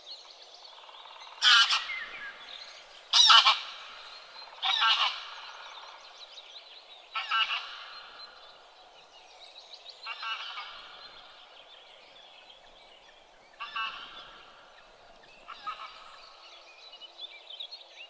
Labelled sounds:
Greylag Goose (Anser anser)
- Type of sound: flight call
- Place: Gmina Jeziorzany (near Blizocin), Lubartów County, Lublin Voivodeship, Poland
- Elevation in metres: 130
- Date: 2022-04-22 07:40
- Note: automatic record SM4, wet area